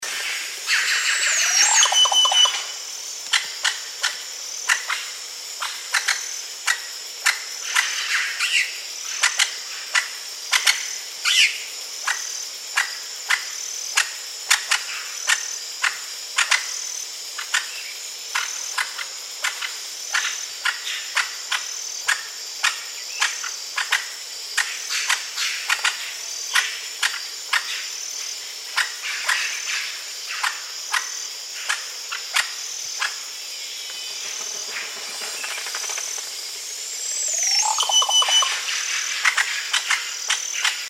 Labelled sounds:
Green Oropendola (Psarocolius viridis)
- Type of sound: call, song
- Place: Km63 road off BR-174 north of Manaus, AM, Brazil
- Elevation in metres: 100
- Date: 2006-02-02 10:30
- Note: Song at start and end, calls in the middle